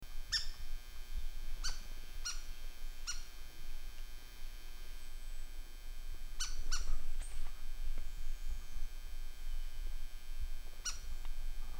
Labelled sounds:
White-eared Myza (Myza sarasinorum)
- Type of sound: call
- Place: Anaso Track, Lore Lindu National Park, Sulawesi, Indonesia
- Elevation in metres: 1900
- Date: 2011-08-10 08:30